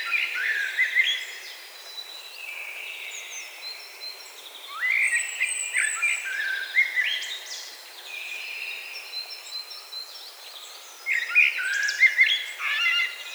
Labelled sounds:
Common Blackbird (Turdus merula)
- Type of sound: song